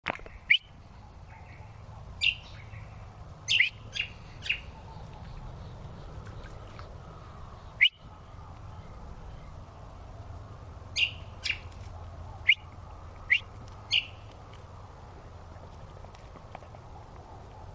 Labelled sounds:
Brown Honeyeater (Lichmera indistincta)
- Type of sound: call
- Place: Burrup, Shire of Roebourne, Western Australia, Australia
- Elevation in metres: 0
- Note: early dawn calling in the mangroves